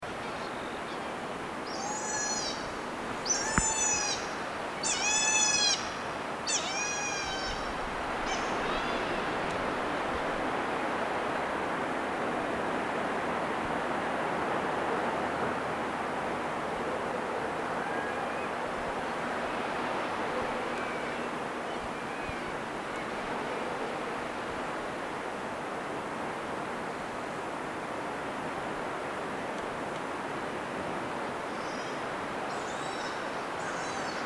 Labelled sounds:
Pink-footed Shearwater (Ardenna creatopus)
- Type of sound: call
- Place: Juan Fernández, Valparaiso, Región de Valparaíso, Chile
- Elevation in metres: 460
- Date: 2016-11-20 21:30